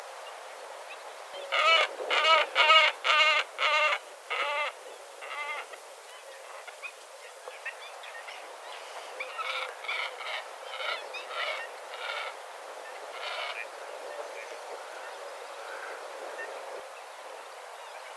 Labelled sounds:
Glossy Ibis (Plegadis falcinellus)
- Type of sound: flight call
- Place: Aiguamolls de l'Empordà, Girona, Catalonia, Spain
- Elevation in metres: 0
- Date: 2024-03-23 16:30
- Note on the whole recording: At least fifty Ibis present on the site and feeding at the time of recording